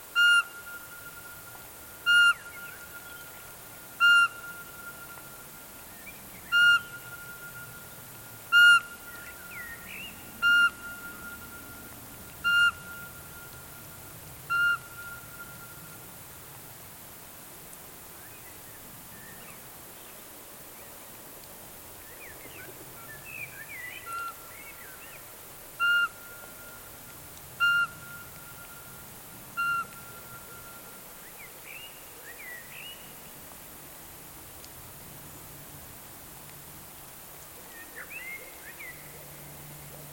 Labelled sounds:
Eurasian Pygmy Owl (Glaucidium passerinum)
- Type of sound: song